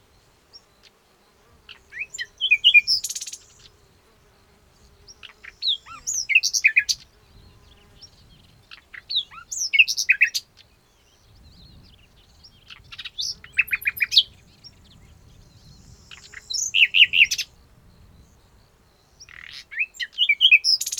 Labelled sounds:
Common Nightingale (Luscinia megarhynchos)
- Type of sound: song